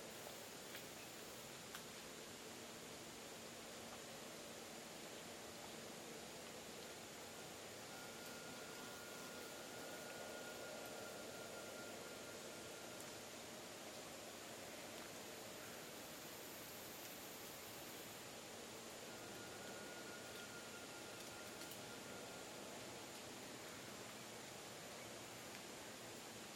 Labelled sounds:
Brazilian Tinamou (Crypturellus strigulosus)
- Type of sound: song